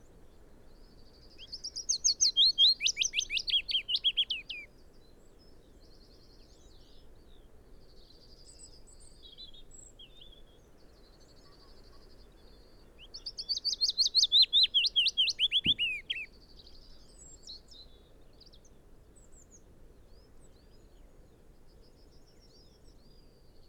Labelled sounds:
Willow Warbler (Phylloscopus trochilus)
- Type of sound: song